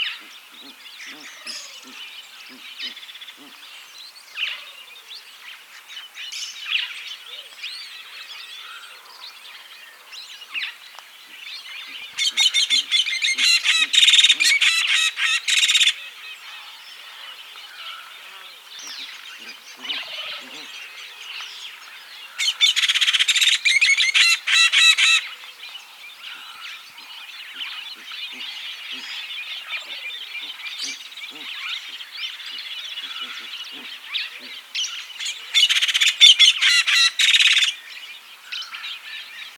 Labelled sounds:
Red-billed Buffalo Weaver (Bubalornis niger)
- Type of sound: song